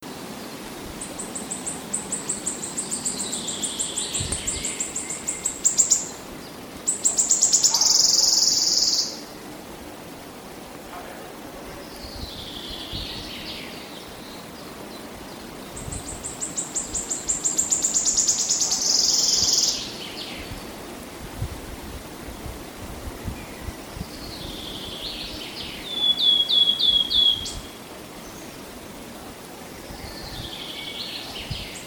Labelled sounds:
Wood Warbler (Phylloscopus sibilatrix)
- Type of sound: song
- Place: Vogelsberg, Germany
- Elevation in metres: 200
- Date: 2009-06-01
- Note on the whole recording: standard song and alternative dueh-dueh-song given by the same male. It's typical for this species to have two alternative songs